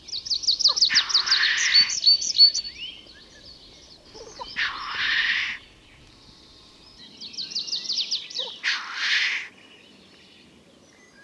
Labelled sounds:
Black Grouse (Lyrurus tetrix)
- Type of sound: call
- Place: Parc naturel régional du Vercors (near Lans-en-Vercors), Isere, Auvergne-Rhône-Alpes, France
- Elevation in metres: 1700
- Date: 2022-05-26 07:00